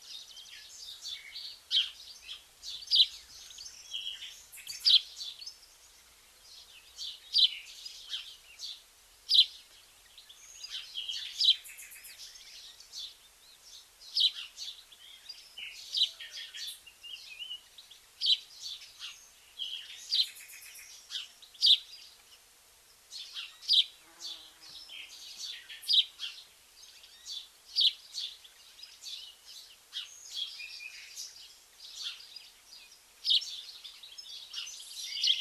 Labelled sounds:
House Sparrow (Passer domesticus)